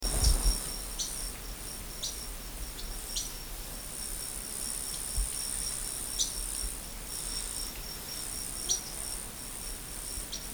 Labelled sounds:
Bahia Tyrannulet (Phylloscartes beckeri)
- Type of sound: call
- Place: Santa Catarina; Serra do Javi, Brazil
- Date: 2004-02-27
- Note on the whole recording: Previously published on AVoCet as AV10289. Certainty: 100%. ID determined by: seen. GPS: Cotinga 24 (2005): 45_54